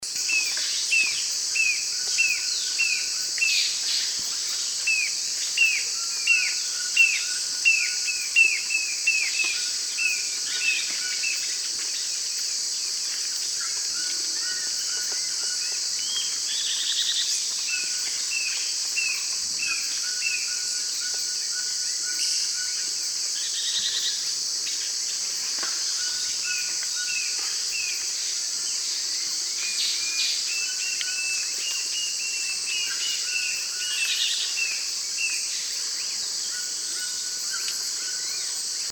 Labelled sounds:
Sclater's Antwren (Myrmotherula sclateri)
- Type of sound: song
- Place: 10km southeast of Borba, AM, Brazil
- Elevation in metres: 40
- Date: 2004-08-11 16:12
- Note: terra firme forest - 2 birds singing